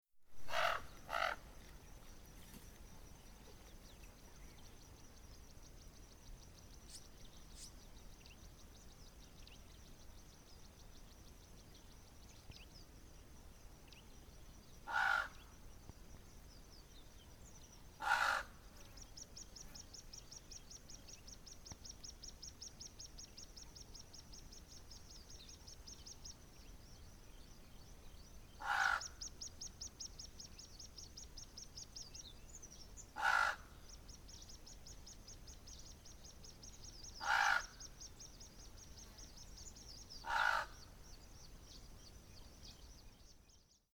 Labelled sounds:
White-necked Raven (Corvus albicollis)
- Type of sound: call
- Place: Chongoni, Dedza district, Malawi
- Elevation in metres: 1600
- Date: 2009-01-12 12:30